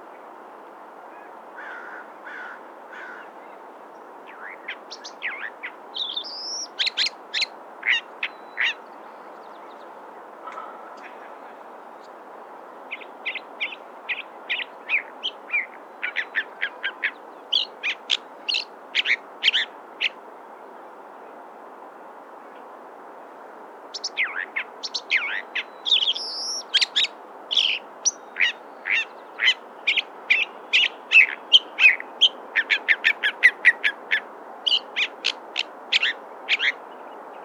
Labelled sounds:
California Thrasher (Toxostoma redivivum)
- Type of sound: song